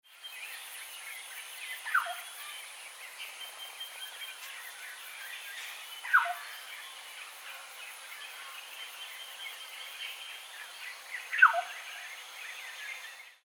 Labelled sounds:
Mountain Oriole (Oriolus percivali)
- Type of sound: song
- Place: Ruhija, Bwindi Impenetrable Forest, Kisoro, Western Region, Uganda
- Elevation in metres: 2400
- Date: 2015-02-26 08:55